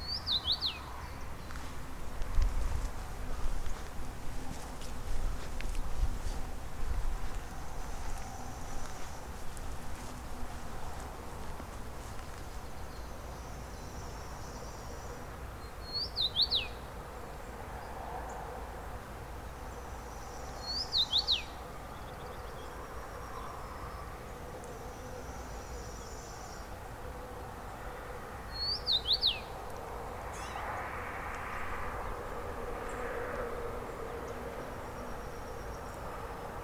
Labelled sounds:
Common Rosefinch (Carpodacus erythrinus)